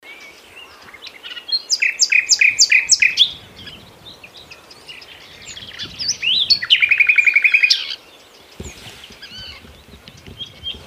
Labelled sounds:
Common Nightingale (Luscinia megarhynchos)
- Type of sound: song
- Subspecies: megarhynchos
- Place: Zuidoever Mokbaai, Texel, Netherlands
- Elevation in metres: 4
- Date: 2010-05-01 9:46